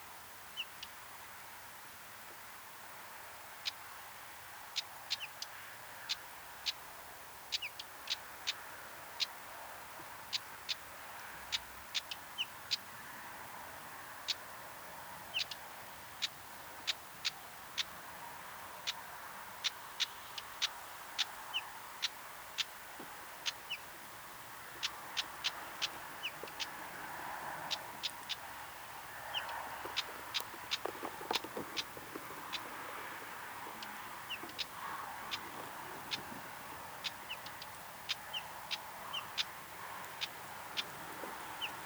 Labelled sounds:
Booted Warbler (Iduna caligata)